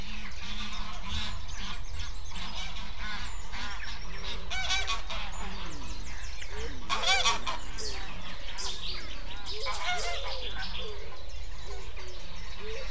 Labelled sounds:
Greylag Goose (Anser anser)
- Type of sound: begging call, call
- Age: adult, juvenile
- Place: Arrondissement d'Avranches (near Saint-Jean-le-Thomas), Manche, Normandy, France
- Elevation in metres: 0
- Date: 2023-06-15 05:48